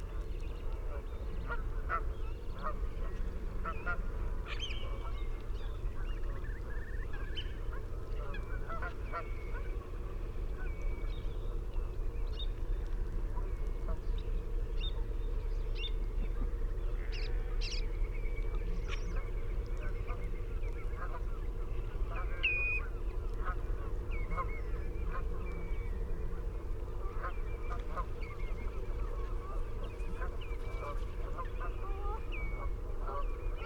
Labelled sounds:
Canada Goose (Branta canadensis)
- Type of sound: call